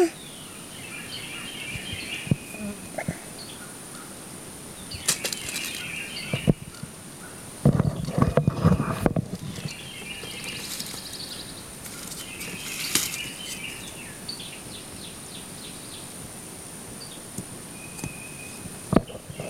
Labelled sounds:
Pine Warbler (Setophaga pinus)
- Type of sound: song